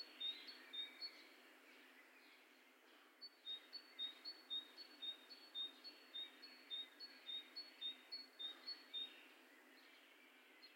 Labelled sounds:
Common Blackbird (Turdus merula)